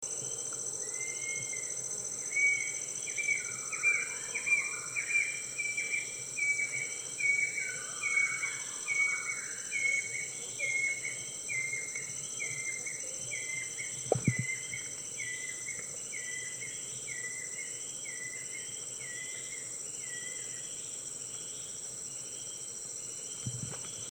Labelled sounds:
Banded Kingfisher (Lacedo pulchella)
- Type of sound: song
- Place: Gomantong Caves, Kinabatangan, Sabah, Malaysia
- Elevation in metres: 30
- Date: 2014-09-18 14:00